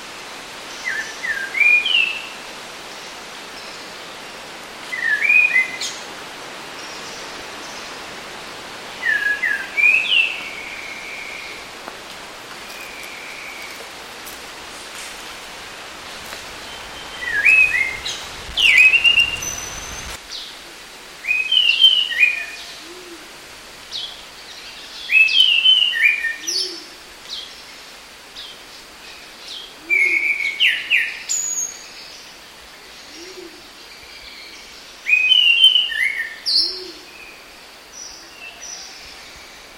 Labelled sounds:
Orange-sided Thrush (Geokichla peronii)
- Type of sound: song